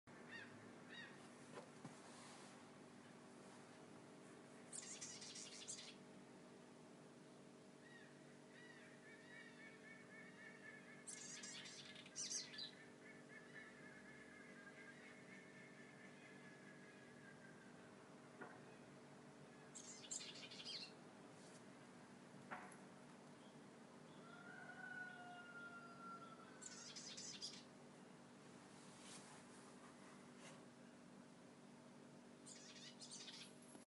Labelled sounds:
House Wren (Troglodytes aedon)
- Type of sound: song
- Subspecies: chilensis
- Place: Valdivia, Valdivia Province, Los Ríos Region, Chile
- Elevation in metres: 20
- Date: 2014-10-05 11:00